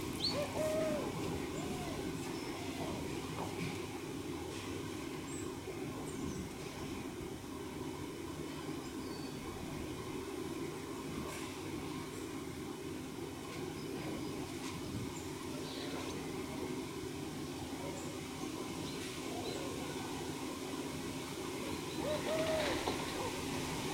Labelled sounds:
Eurasian Collared Dove (Streptopelia decaocto)
- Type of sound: flight call, song
- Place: Bobingen / Schwettinger -in Bayern, Germany
- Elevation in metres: 516
- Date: 2021-08-16